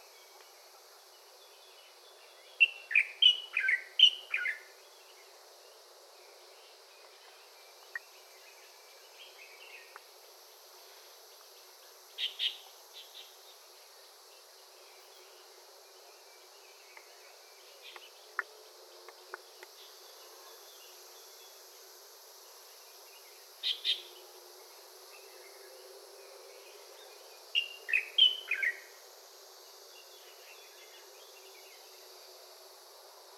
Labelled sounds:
Light-vented Bulbul (Pycnonotus sinensis)
- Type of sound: song